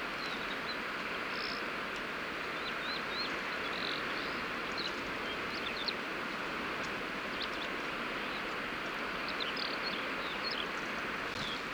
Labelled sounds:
Eurasian Skylark (Alauda arvensis)